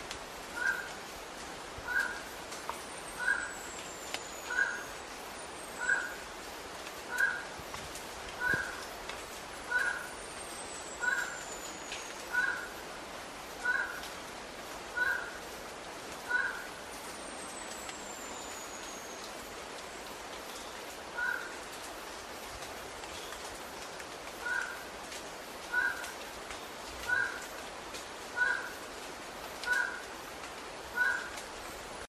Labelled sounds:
Highland Tinamou (Nothocercus bonapartei)
- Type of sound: song